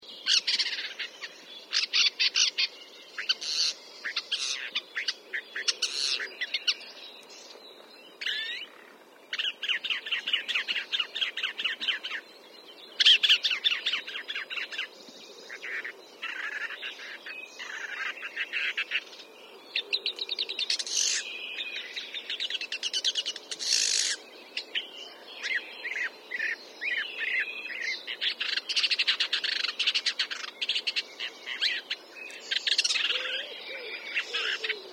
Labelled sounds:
Woodchat Shrike (Lanius senator)
- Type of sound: song
- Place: Plans de Can Pèfol, El Bruc, PN.Montserrat, Catalunya, Spain
- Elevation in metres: 460
- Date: 2014-05-10 07:18
- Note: Any idea about this song?. I was thinking about a Hippolais icterina. Regards, Jordi